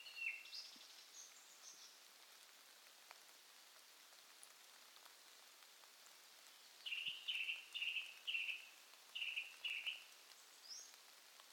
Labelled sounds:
Song Thrush (Turdus philomelos)
- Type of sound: song